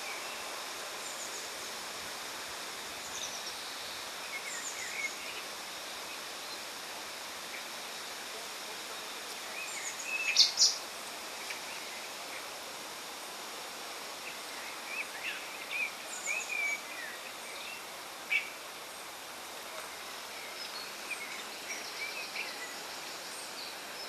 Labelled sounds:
Common Blackbird (Turdus merula)